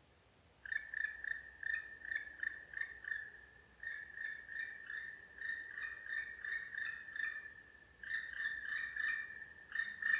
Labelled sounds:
Black Woodpecker (Dryocopus martius)